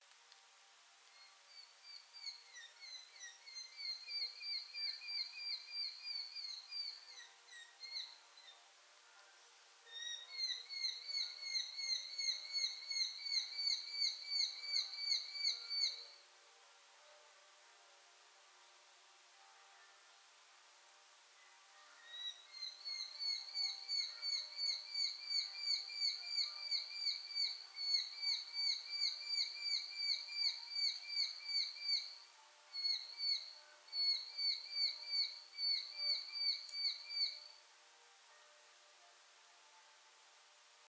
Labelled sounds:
Eurasian Hobby (Falco subbuteo)
- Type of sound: begging call
- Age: juvenile
- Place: Bludesch (near Schlins), Feldkirch, Vorarlberg, Austria
- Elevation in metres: 600
- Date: 2019-08-11 09:30
- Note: juvenile is sitting in a tree just above the eyrie ("Ästling")